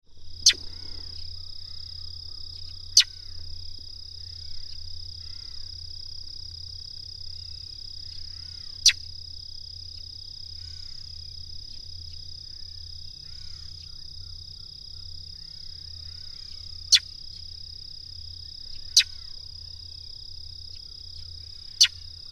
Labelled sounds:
Northern Mockingbird (Mimus polyglottos)
- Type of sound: call
- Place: Ochopee, Collier County, Florida, United States
- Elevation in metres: 0
- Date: 2022-02-27 06:23